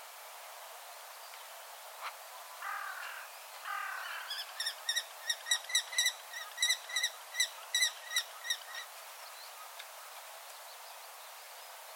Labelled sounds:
Common Kestrel (Falco tinnunculus)